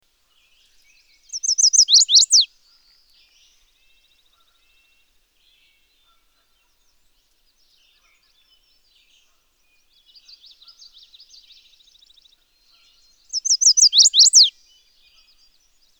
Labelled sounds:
Chestnut-sided Warbler (Setophaga pensylvanica)
- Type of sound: song
- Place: Moose Brook, Coos Co., New Hampshire, United States
- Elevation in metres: 630
- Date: 2011-05-26 07:40